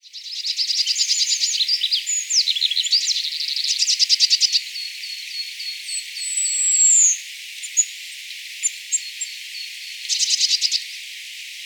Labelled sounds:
Willow Tit (Poecile montanus)
- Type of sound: call, song
- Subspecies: songarus
- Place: Almaty, Karasay District, Almaty Province, Kazakhstan
- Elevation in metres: 2300
- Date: 2017-05-17 06:00
- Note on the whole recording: With stream on background